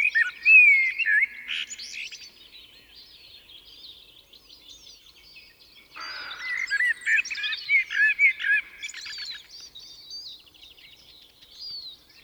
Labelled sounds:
Common Blackbird (Turdus merula)
- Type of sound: song